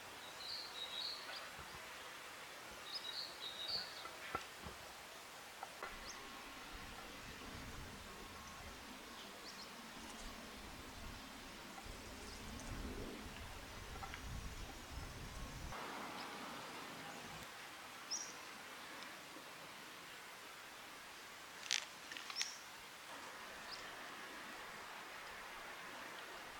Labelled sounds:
Meadow Pipit (Anthus pratensis)